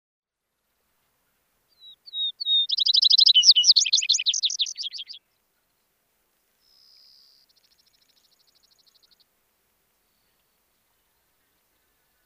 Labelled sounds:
Vesper Sparrow (Pooecetes gramineus)
- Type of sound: song
- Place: Dillon, Beaverhead County, Montana, United States
- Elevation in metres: 1600
- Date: 2011-06-05 11:04